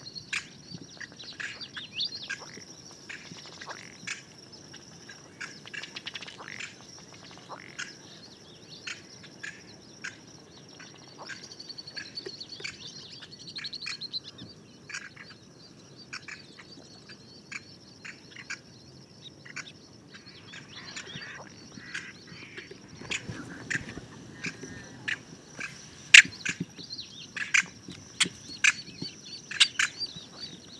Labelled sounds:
Ruddy Duck (Oxyura jamaicensis)
- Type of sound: display song